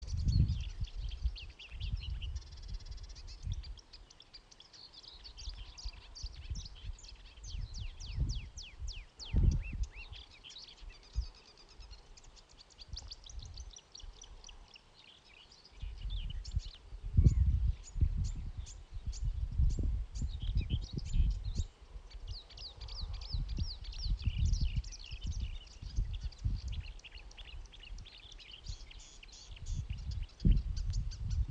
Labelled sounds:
Marsh Warbler (Acrocephalus palustris)
- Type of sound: song
- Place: Strängnäs Municipality, Södermanlands län, Sweden
- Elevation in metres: 10
- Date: 2019-06-02 07:00